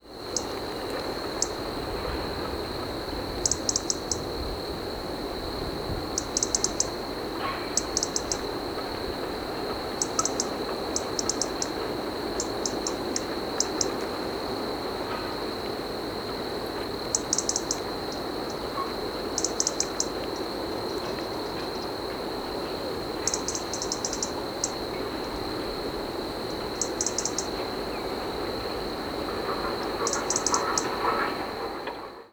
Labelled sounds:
European Robin (Erithacus rubecula)
- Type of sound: call
- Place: Cabanas de Tavira (near Tavira), Tavira, Faro, Portugal
- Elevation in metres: 0
- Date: 2020-01-15 18:03